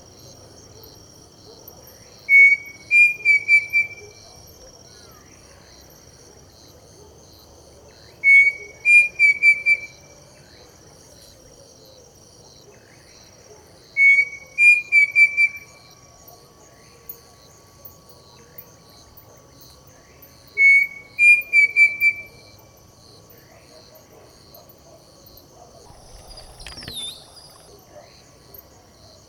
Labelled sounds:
Pavonine Cuckoo (Dromococcyx pavoninus)
- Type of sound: song